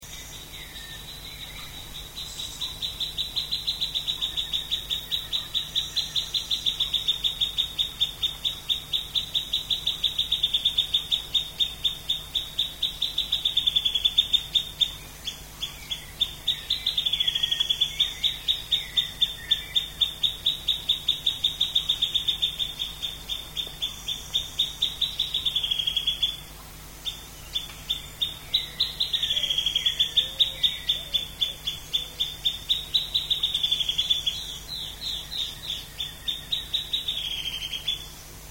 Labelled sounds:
Lesser Woodcreeper (Xiphorhynchus fuscus)
- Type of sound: song
- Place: Parque do Zizo, Sao Paulo State, Brazil
- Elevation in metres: 630
- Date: 2005-11-23 8:30